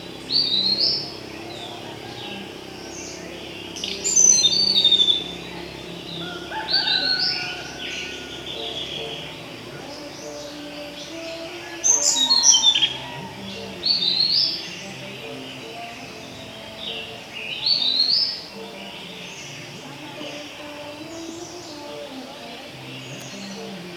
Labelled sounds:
Grey-headed Canary-flycatcher (Culicicapa ceylonensis)
- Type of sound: song